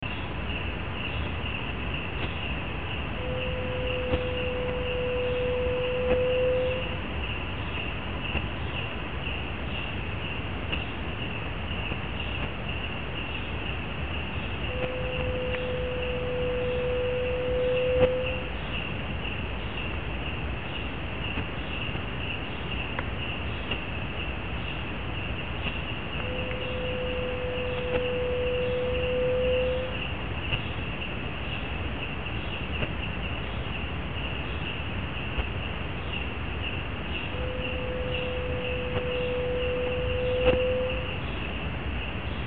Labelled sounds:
Buff-spotted Flufftail (Sarothrura elegans)
- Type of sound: call
- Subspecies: elegans
- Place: Zimmerman Plot, Kakamega Forest, Kenya
- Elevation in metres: 1600
- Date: 2017-03-29 21:10